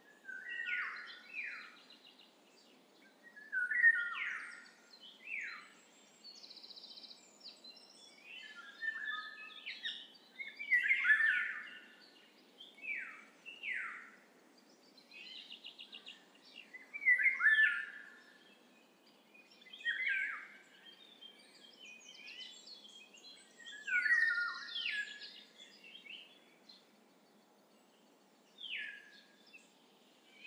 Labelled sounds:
Eurasian Golden Oriole (Oriolus oriolus)